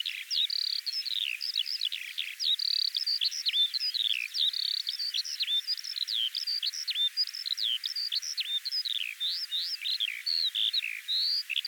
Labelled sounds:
Eurasian Skylark (Alauda arvensis)
- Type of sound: song